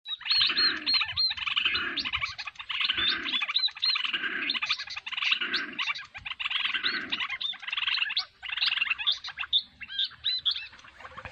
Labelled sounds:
Black Crake (Zapornia flavirostra)
- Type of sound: song
- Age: adult
- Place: Mandegee farm, oloitoktok, Kenya
- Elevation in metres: 1500
- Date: 2020-11-11 9:04
- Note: red-faced cisticola heard in the recording